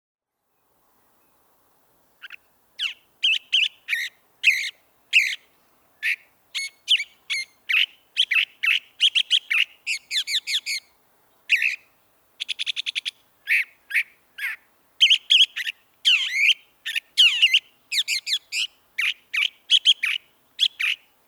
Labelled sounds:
California Thrasher (Toxostoma redivivum)
- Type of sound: song
- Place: Otay Lakes, San Diego Co., California, United States
- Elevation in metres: 140
- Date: 2021-09-14 08:09